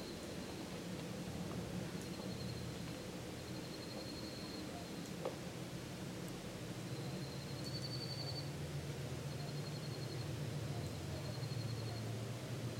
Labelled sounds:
Bronze-winged Courser (Rhinoptilus chalcopterus)
- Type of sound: call